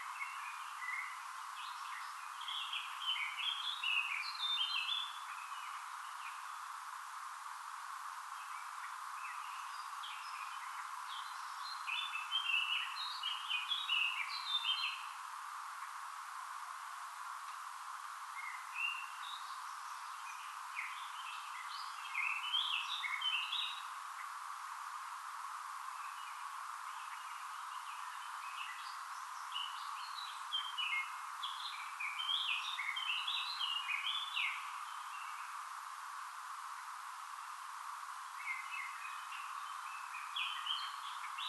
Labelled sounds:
Eurasian Blackcap (Sylvia atricapilla)
- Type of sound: song